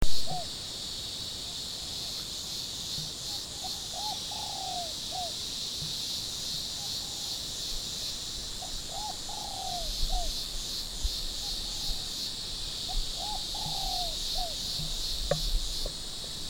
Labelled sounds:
Spotted Dove (Spilopelia chinensis)
- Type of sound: call
- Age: adult
- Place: Nyaung-U Township (near New Bagan), Nyaung-U, Mandalay Region, Myanmar
- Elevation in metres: 50
- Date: 2007-03-17 09:30